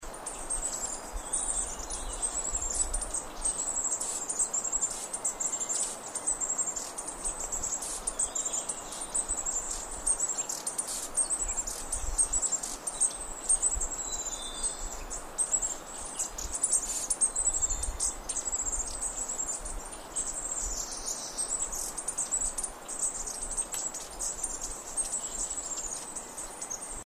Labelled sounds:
Black-throated Bushtit (Aegithalos concinnus)
- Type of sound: call
- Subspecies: concinnus
- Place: Heping District, Taichung City, Taiwan
- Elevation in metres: 2200
- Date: 2010-06-22 09:46
- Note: Calls of foraging flock composed of both adults & juveniles, numbers about 10-15